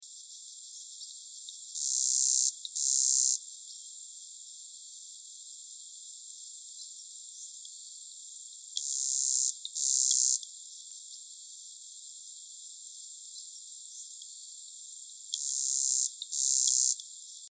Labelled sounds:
Yellow-browed Sparrow (Ammodramus aurifrons)
- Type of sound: song
- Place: Finca San Jorge, Morelia/Caquetá, Colombia
- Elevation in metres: 240
- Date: 2019-08-14 11:30